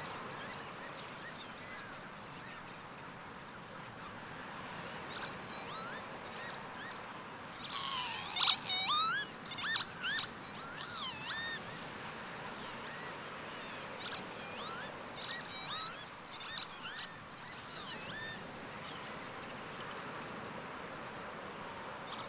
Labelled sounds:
Northern Lapwing (Vanellus vanellus)
- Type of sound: nocturnal flight call